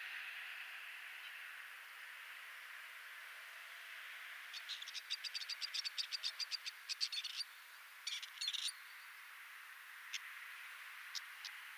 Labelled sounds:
Grey Partridge (Perdix perdix)
- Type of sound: song